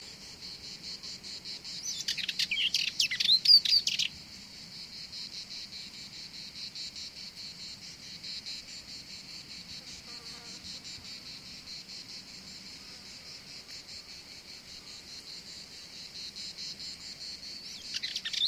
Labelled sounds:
Sardinian Warbler (Curruca melanocephala)
- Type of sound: song
- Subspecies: melanocephala
- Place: La Capelière, Camargue, France
- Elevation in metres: 0
- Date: 2017-06-27 10:30